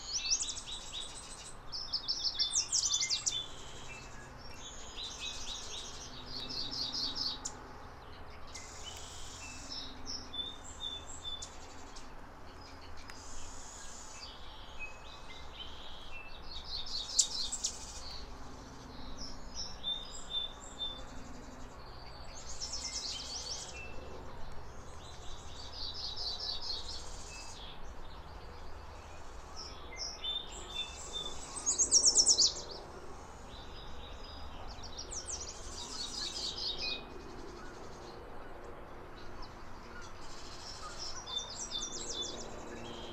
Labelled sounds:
American Yellow Warbler (Setophaga aestiva)